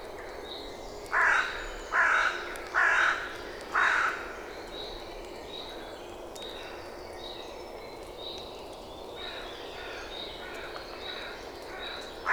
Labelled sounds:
Carrion Crow (Corvus corone)
- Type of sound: call